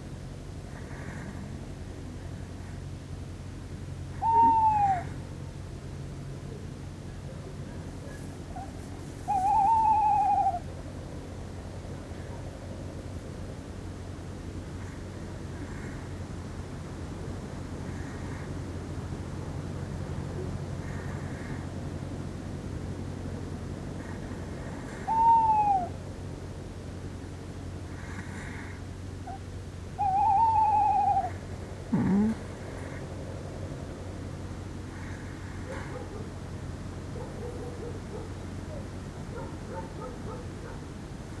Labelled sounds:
Tawny Owl (Strix aluco)
- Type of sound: song